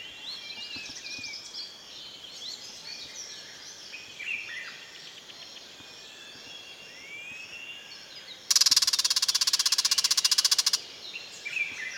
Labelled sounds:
Mackinnon's Shrike (Lanius mackinnoni)
- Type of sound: alarm call